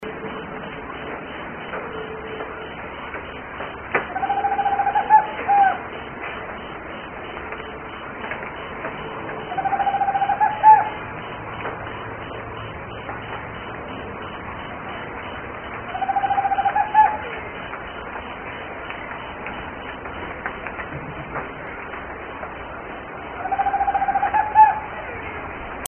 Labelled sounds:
Tropical Screech Owl (Megascops choliba)
- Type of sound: song
- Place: Estancia El cachape, Chaco, Argentina
- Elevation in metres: 60
- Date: 2015-11-27 21:00